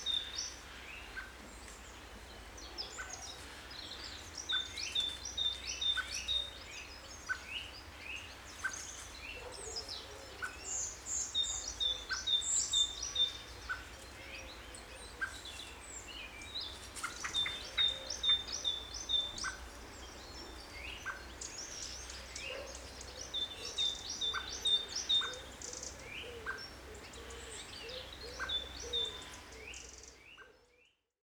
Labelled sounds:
Great Tit (Parus major)